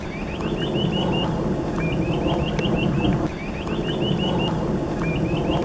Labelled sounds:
Common Woodshrike (Tephrodornis pondicerianus)
- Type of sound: song
- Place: Sultanpur Bird Sanctuary Fields, India
- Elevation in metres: 220
- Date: 2013-04-14 10:00